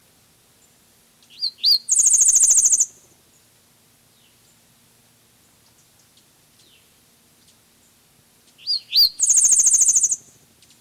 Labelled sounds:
Collared Towhee (Pipilo ocai)
- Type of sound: song
- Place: Valle Nacional road, Oaxaca, Mexico
- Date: 2001-03-19 13:00
- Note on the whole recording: ID certainty 100%. (Archiv. tape 124 side B track 24 seq. A)